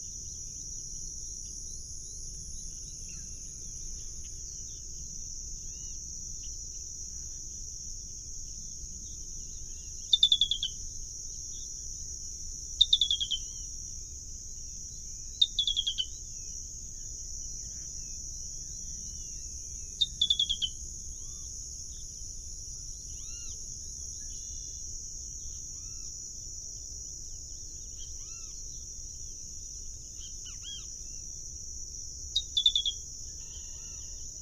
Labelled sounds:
Grey-breasted Crake (Laterallus exilis)
- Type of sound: call